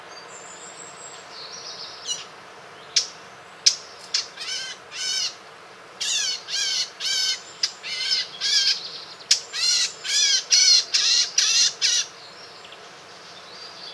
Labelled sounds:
Eurasian Blackcap (Sylvia atricapilla)
- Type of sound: alarm call
- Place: Montpellier, Hérault, Occitanie, France
- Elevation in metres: 40
- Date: 2023-10-11 08:16